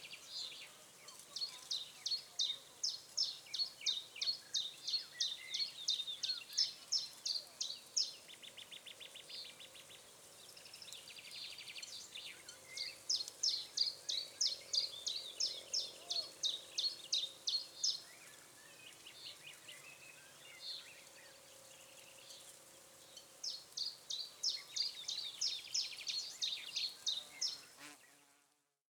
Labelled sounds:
Common Chiffchaff (Phylloscopus collybita)
- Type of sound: song